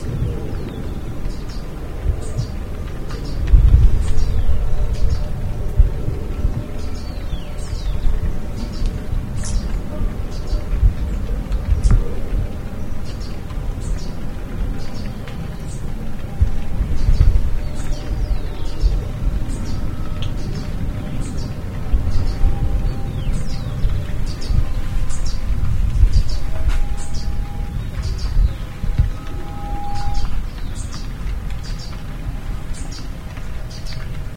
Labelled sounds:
Steely-vented Hummingbird (Saucerottia saucerottei)
- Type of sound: song